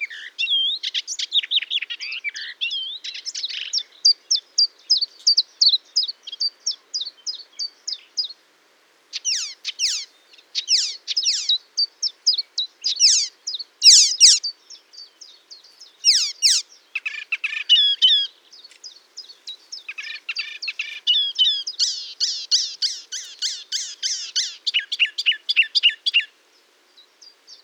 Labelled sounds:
Icterine Warbler (Hippolais icterina)
- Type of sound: song